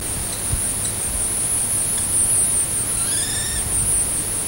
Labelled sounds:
Spotted Kestrel (Falco moluccensis)
- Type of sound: begging call, call
- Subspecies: microbalius
- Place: Kawah Ijen, Sempol, Bondowoso, Jawa Timur, Indonesia
- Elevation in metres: 2200
- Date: 1990-06-30 08:45